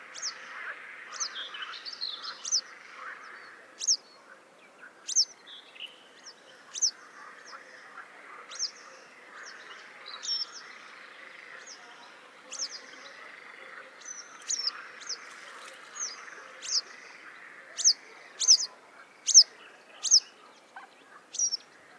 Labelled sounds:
Western Yellow Wagtail (Motacilla flava)
- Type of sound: alarm call
- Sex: female, male
- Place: Biebrzański NP, Gmina Jaświły, Mońki County, Podlaskie Voivodeship, Poland
- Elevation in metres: 110
- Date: 2022-06-05 13:50
- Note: marshes along a river bank, 2 birds